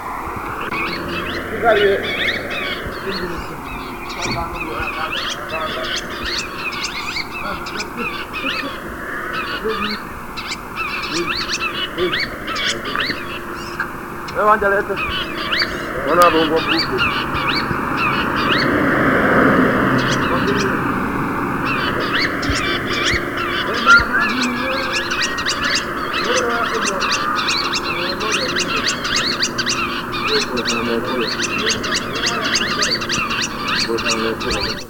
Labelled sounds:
Variable Sunbird (Cinnyris venustus)
- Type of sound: call?, two or three individuals
- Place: Thika, Chania Falls, Kenya
- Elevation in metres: 1475
- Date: 2000-07-09
- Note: Waterfall and human voices in background